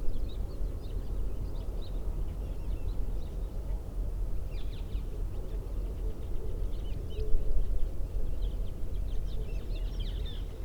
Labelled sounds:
Ethiopian Swallow (Hirundo aethiopica)